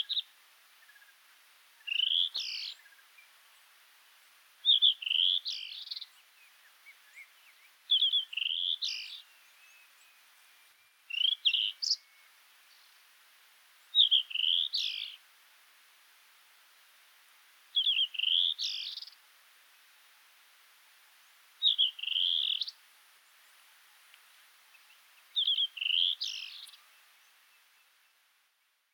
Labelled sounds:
Rufous-tailed Scrub Robin (Cercotrichas galactotes)
- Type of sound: song